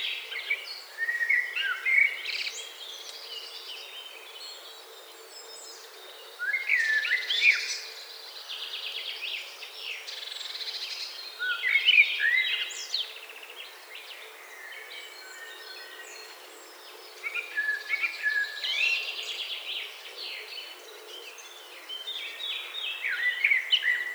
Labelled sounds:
Common Blackbird (Turdus merula)
- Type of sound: song